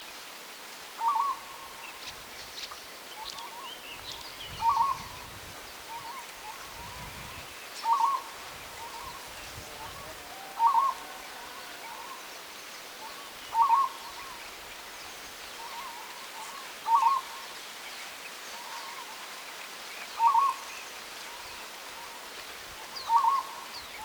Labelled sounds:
Barred Dove (Geopelia maugeus)
- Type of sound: call
- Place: Bukapiting, Alor Island, Nusa Tenggara, Indonesia
- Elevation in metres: 10
- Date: 2012-08-06 07:30